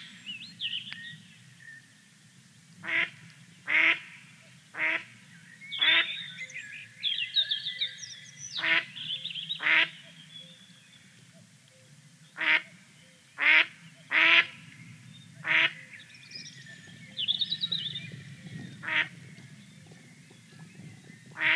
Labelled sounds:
Mallard (Anas platyrhynchos)
- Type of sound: call